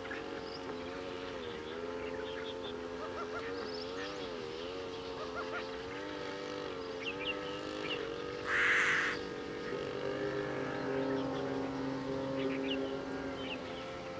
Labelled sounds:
Eurasian Hoopoe (Upupa epops)
- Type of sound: call